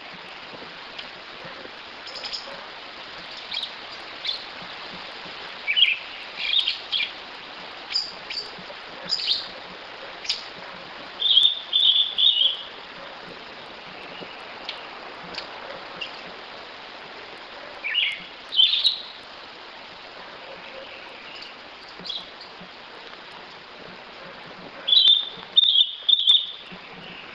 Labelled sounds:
Yellow-legged Thrush (Turdus flavipes)
- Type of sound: song